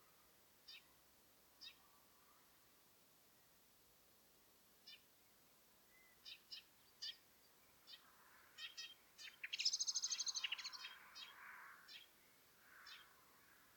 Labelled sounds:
Common Blackbird (Turdus merula)
- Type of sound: song